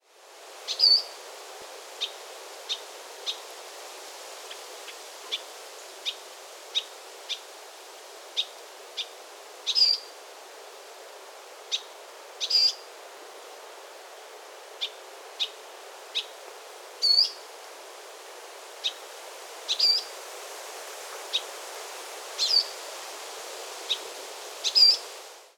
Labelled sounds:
Garden Warbler (Sylvia borin)
- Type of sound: alarm call
- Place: Naturpark Stromberg-Heuchelberg, Baden-Württemberg, Germany
- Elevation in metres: 320
- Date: 2016-07-15 14:30
- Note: Intense Alarm. Edge of forest